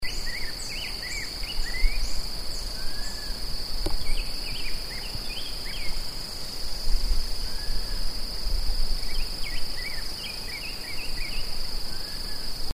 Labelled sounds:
Rusty-browed Warbling Finch (Microspingus erythrophrys)
- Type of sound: song
- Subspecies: erythrophrys
- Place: A 2 km al W de El Monolito, límite del PN Calilegua, Jujuy, Argentina
- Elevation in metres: 1800
- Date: 2013-01-29 12:00